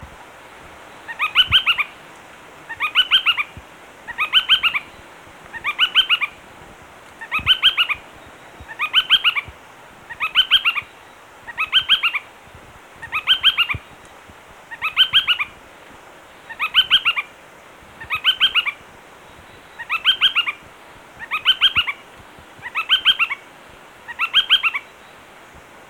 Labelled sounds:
Caracas Tapaculo (Scytalopus caracae)
- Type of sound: song
- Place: Colonia Tovar area, Aragua, Venezuela
- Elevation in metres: 1800
- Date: 1996-06-30
- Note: ID certainty 100%. (Archiv. tape 45 side A track 30 seq. A)